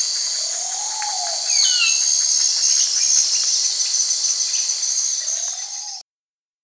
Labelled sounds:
Wire-tailed Manakin (Pipra filicauda)
- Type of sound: song
- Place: Sani Lodge, Sucumbíos, Ecuador
- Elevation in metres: 240
- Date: 2019-05-17 09:00